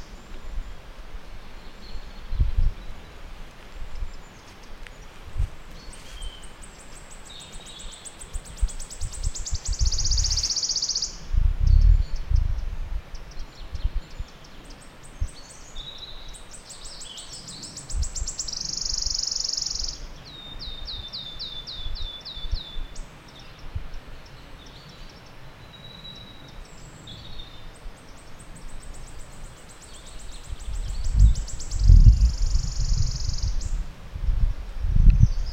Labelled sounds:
Wood Warbler (Phylloscopus sibilatrix)
- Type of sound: song